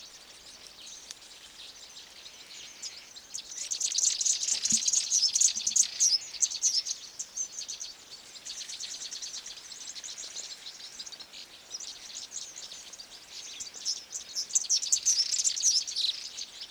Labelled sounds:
Southern Red Bishop (Euplectes orix)